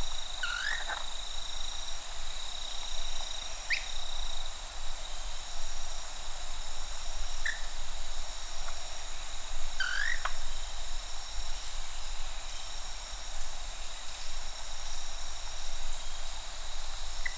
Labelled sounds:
Northern Bentbill (Oncostoma cinereigulare)
- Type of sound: song